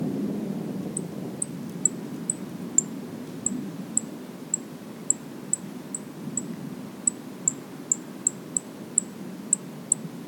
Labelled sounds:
Bell's Sparrow (Artemisiospiza belli)
- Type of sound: call
- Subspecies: belli
- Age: adult
- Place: Mile 0.75, Upper Big Tujunga Canyon Road, San Gabriel Mountains, Los Angeles County, California, United States
- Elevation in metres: 1100
- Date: 2020-01-20 15:38
- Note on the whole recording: Recorded at a range of about 7 meters in thick chaparral dominated by chamise in an area that burned in 2009. Equipment: Sony PCM-M10, Sennheiser ME62, and a Telinga 22 inch parabola hand-held. Edits: trimmed and normalized to -3 dB